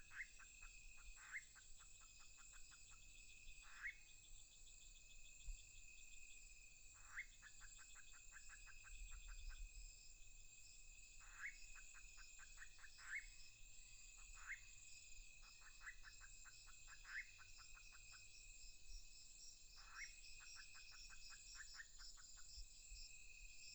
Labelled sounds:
Least Poorwill (Siphonorhis brewsteri)